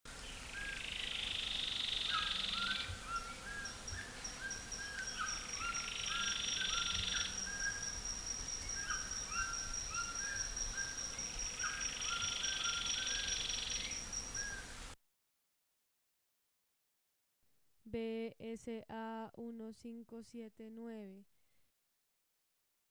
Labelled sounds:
Cherrie's Antwren (Myrmotherula cherriei)